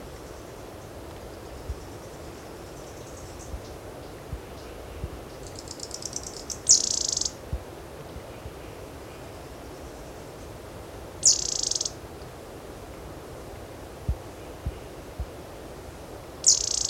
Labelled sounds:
Cinnamon Flycatcher (Pyrrhomyias cinnamomeus)
- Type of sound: call